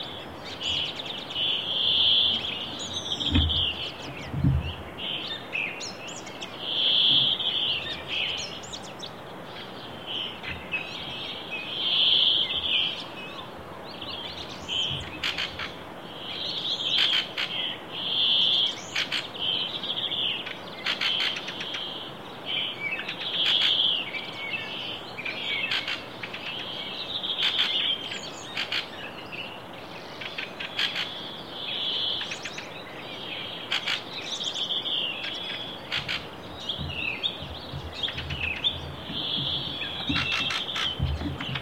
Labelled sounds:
Fieldfare (Turdus pilaris)
- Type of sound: song